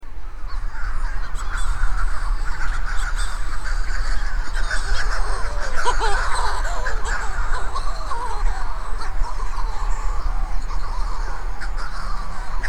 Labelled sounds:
Manx Shearwater (Puffinus puffinus)
- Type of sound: flight call, song
- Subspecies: puffinus
- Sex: female, male
- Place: Skokholm Island, Pembrokeshire, Wales, United Kingdom
- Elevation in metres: 30
- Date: 2016-05-17 03:30
- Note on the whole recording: recorded with a continuosly recorder SM4 Wildlife acoustics